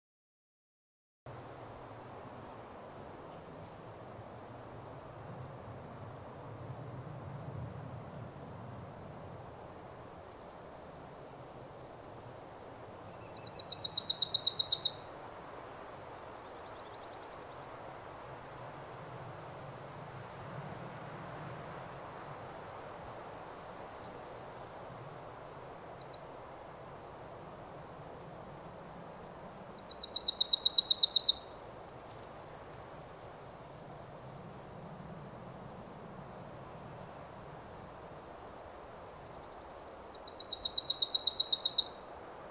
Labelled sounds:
Pine Warbler (Setophaga pinus)
- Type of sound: song